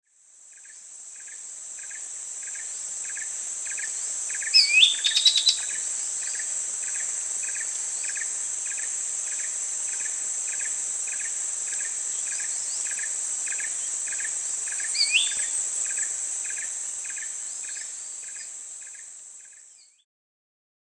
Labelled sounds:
Lesser Green Leafbird (Chloropsis cyanopogon)
- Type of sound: song
- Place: Bole River, Sabah, Borneo, Malaysia